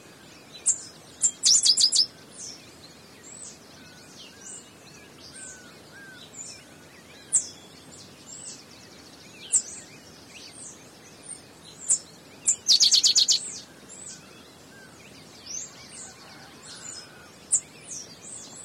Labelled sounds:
Pale-headed Brushfinch (Atlapetes pallidiceps)
- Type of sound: subsong